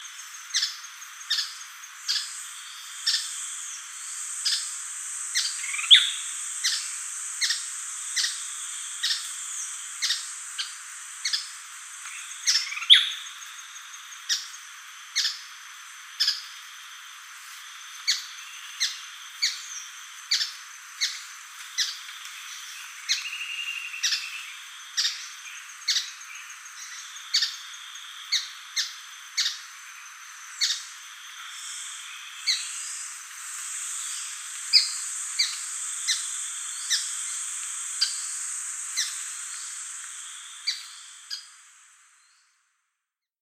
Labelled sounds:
Oustalet's Tyrannulet (Phylloscartes oustaleti)
- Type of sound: call
- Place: Green Trail, Reserva Ecológica de Guapiaçu, RJ, Brazil
- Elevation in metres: 600
- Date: 2015-11-25 12:45
- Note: same ind. as XC291975, moving around in canopy of tall humid Atlantic foothill forest